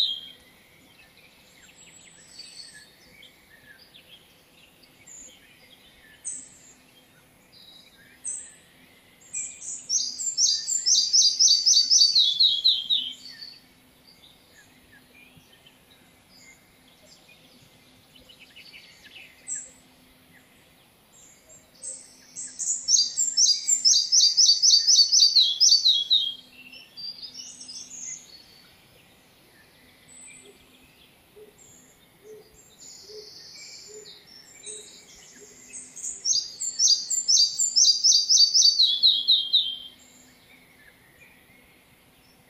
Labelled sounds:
Red-breasted Flycatcher (Ficedula parva)
- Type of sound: song